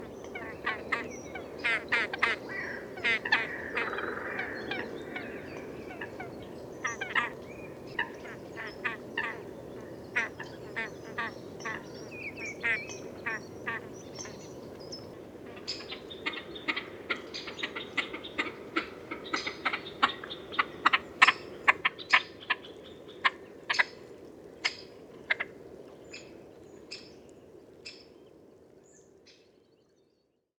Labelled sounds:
Great Crested Grebe (Podiceps cristatus)
- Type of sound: duet
- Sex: female, male
- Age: adult
- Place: Le Val-Larrey, Côte-d'Or, Bourgogne-Franche-Comté, France
- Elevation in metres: 300
- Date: 2022-02-28 09:40